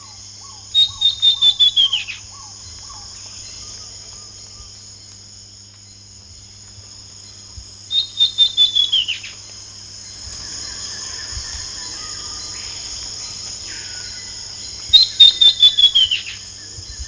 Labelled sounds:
Southern Chestnut-tailed Antbird (Sciaphylax hemimelaena)
- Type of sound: song
- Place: Cocha Cashu Biological Station, Manu National Park, Peru
- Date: 2001-09-07